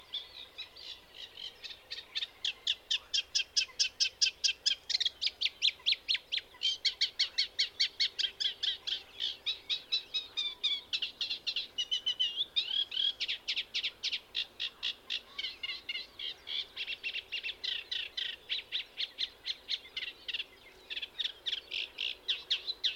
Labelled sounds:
Eurasian Reed Warbler (Acrocephalus scirpaceus)
- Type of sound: song
- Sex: male
- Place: Hensies, Hainaut, Wallonie, Belgium
- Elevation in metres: 20
- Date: 2020-05-21 06:00